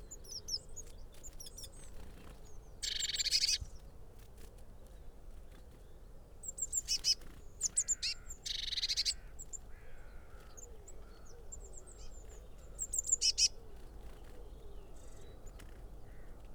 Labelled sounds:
Eurasian Blue Tit (Cyanistes caeruleus)